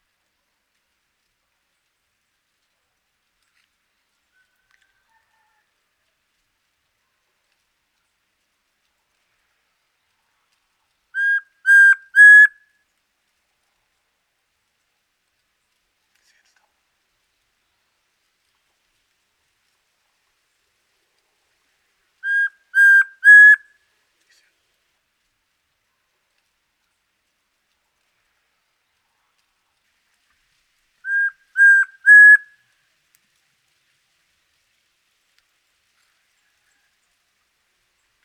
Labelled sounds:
Rusty-tinged Antpitta (Grallaria przewalskii)
- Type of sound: song